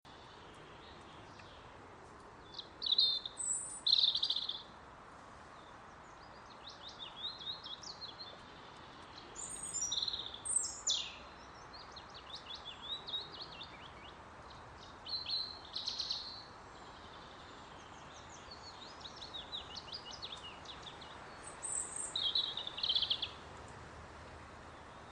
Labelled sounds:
European Robin (Erithacus rubecula)
- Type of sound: song
- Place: Königstuhl Heidelberg, Germany
- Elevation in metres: 350
- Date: 2017-04-30 11:00